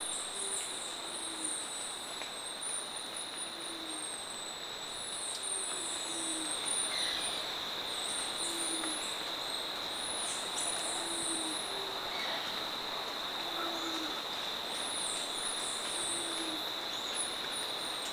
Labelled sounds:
Olive-striped Flycatcher (Mionectes olivaceus)
- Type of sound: song
- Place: Bosque La Meseta, Vereda San José de Suaita, Suaita, Santander, Colombia
- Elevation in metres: 1800
- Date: 2014-07-03 06:50
- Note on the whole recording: Reference: 1832